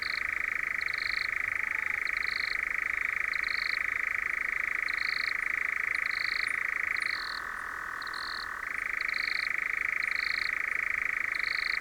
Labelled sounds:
European Nightjar (Caprimulgus europaeus)
- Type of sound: song